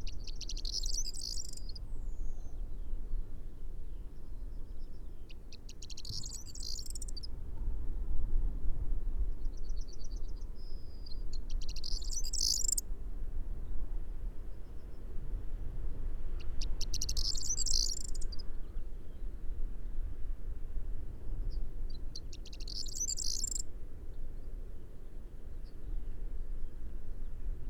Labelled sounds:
Corn Bunting (Emberiza calandra)
- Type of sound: song